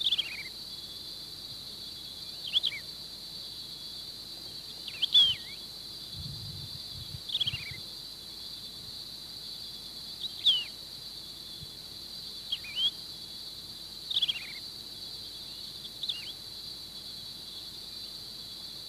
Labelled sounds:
Wedge-tailed Grass Finch (Emberizoides herbicola)
- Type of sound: song